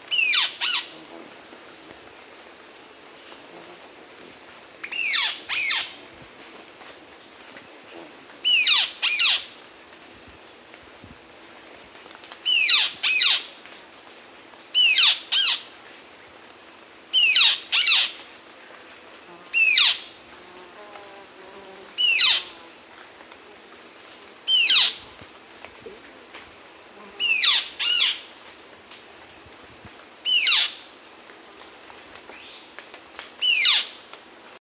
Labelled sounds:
East Amazonian Fire-eye (Pyriglena leuconota)